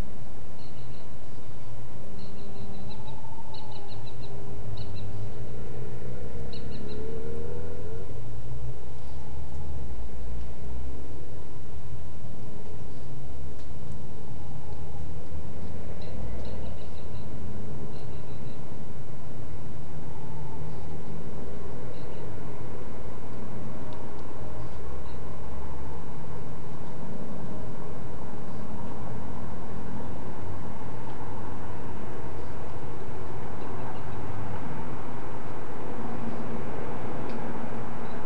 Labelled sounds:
Little Owl (Athene noctua)
- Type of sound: begging call